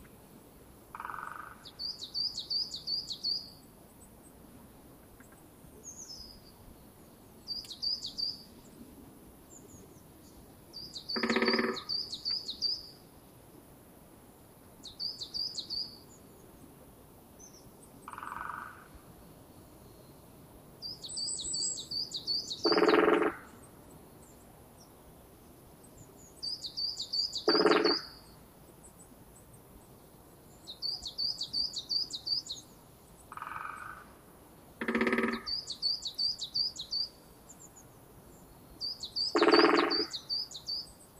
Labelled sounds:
Great Spotted Woodpecker (Dendrocopos major)
- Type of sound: drumming